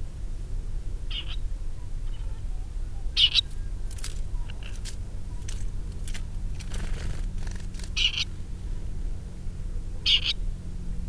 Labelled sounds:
Grey Partridge (Perdix perdix)